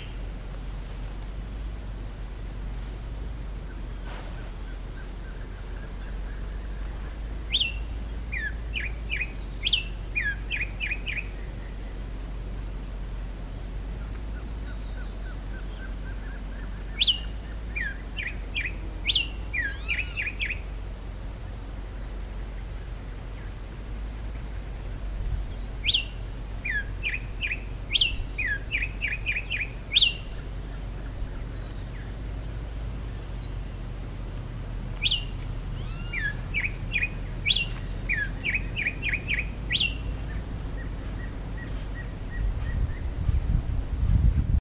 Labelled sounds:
Black-striped Sparrow (Arremonops conirostris)
- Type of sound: song